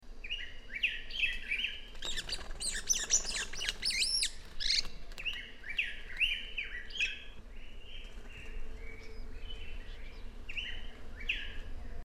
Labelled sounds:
Sulphur-bellied Flycatcher (Myiodynastes luteiventris)
- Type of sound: call, altercation calls
- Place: Cañón Cieneguilla, Alamos, Sonora, MX, Mexico
- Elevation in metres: 400
- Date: 2019-07-25 08:40